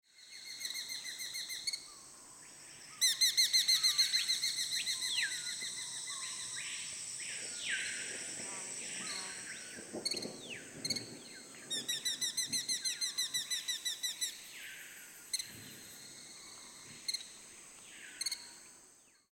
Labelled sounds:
Bat Falcon (Falco rufigularis)
- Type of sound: flight call
- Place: Borba, Amazonas, Brazil
- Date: 2009-07-15